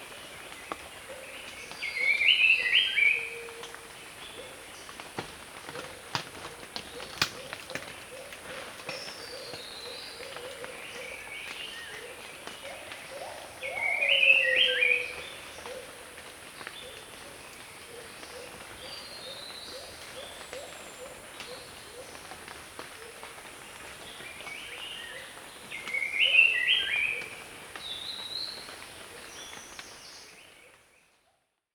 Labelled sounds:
Brown-cheeked Fulvetta (Alcippe poioicephala)
- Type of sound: song